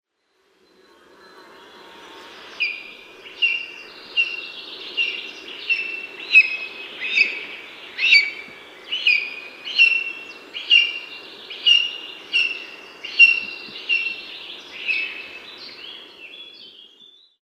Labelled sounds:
Lesser Spotted Eagle (Clanga pomarina)
- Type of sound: call
- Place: Podlaskie Voivodeship, Poland
- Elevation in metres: 140
- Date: 2015-06-08 09:30